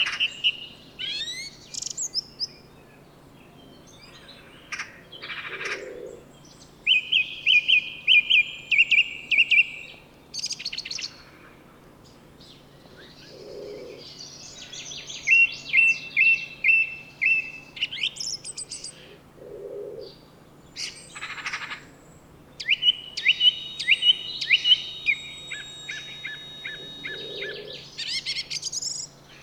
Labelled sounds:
Song Thrush (Turdus philomelos)
- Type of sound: song